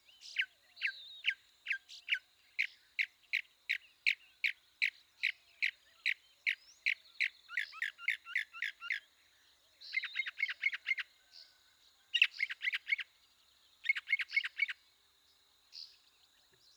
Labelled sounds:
Northern Mockingbird (Mimus polyglottos)